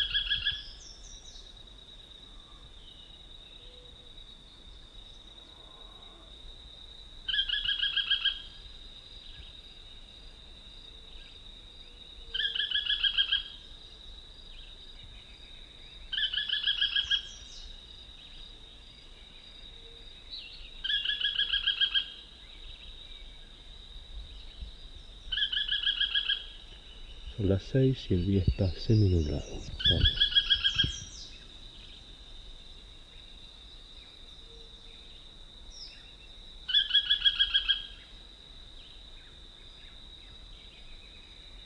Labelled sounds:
White-eyed Foliage-gleaner (Automolus leucophthalmus)